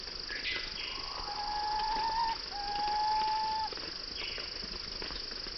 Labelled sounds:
Papuan Pitta (Erythropitta macklotii)
- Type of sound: song
- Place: Kota Waisai, Kabupaten Raja Ampat, Papua Barat, Indonesia
- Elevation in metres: 30
- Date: 2017-09-07 08:00